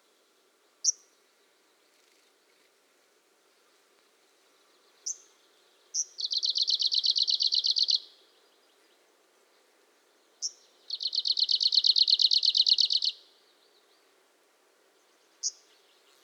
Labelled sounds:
Arctic Warbler (Phylloscopus borealis)